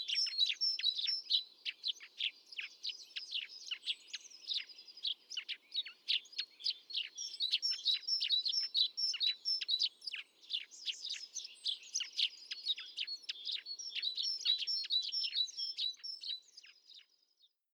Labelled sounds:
Eurasian Tree Sparrow (Passer montanus)
- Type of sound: song